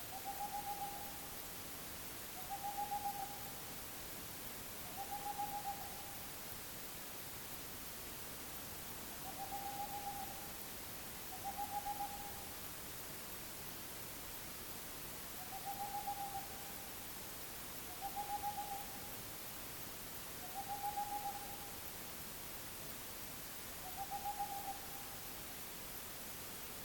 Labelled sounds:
Boreal Owl (Aegolius funereus)
- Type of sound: song